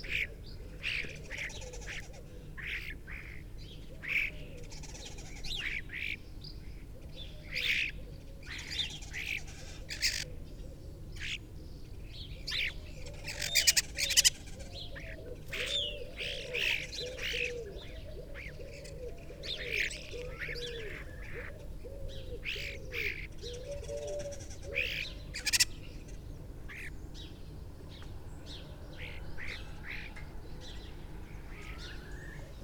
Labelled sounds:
Common Starling (Sturnus vulgaris)
- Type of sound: call